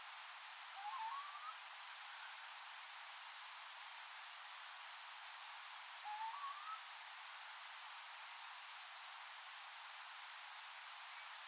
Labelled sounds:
Little Owl (Athene noctua)
- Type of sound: call
- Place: Campo de Belchite (near Vinaceite), Teruel, Aragón, Spain
- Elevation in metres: 240
- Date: 2015-03-08 02:00